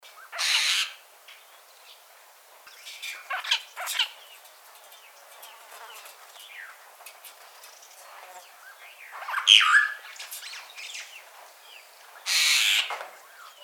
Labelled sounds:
Rüppell's Starling (Lamprotornis purpuroptera)
- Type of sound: song
- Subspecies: purpuroptera
- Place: Sandia Lodge nr Lake Baringo, Kenya
- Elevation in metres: 1000
- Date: 2018-11-19 14:26